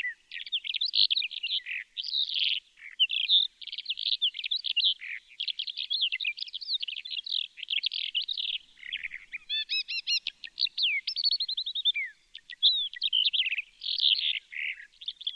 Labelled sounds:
Calandra Lark (Melanocorypha calandra)
- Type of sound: song